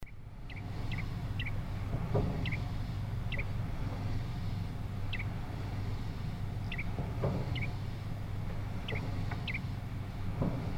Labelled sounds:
Western Meadowlark (Sturnella neglecta)
- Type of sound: call
- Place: Ethridge, Toole County, Montana, United States
- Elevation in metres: 1100
- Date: 2016-09-26 10:00